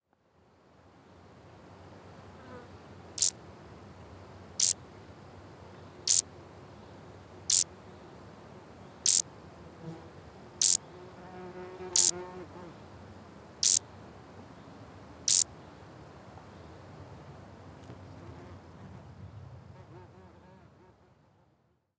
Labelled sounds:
Field Grasshopper (Chorthippus brunneus)
- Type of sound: calling song, song
- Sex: male
- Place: Naturpark Stromberg-Heuchelberg, Baden-Württemberg, Germany
- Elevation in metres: 320
- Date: 2019-07-09 17:29
- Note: Forest track between clearing and mixed forest. Sunny, 21°C. High-pass filter 75 Hz 48 dB